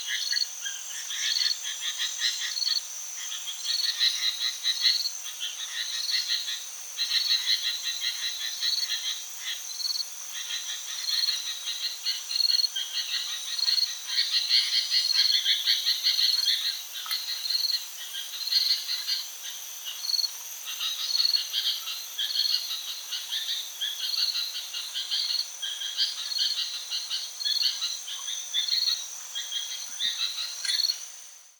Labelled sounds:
Sooty-headed Bulbul (Pycnonotus aurigaster)
- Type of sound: call